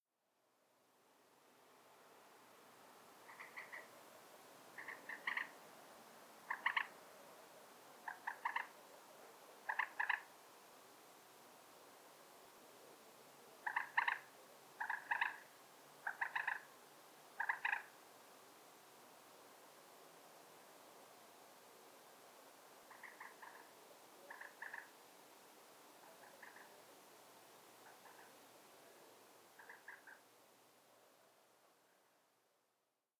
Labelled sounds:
Common Moorhen (Gallinula chloropus)
- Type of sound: flight call
- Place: Arnhem, Arnhem, Gelderland, Netherlands
- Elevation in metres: 10
- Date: 2017-04-02 23:20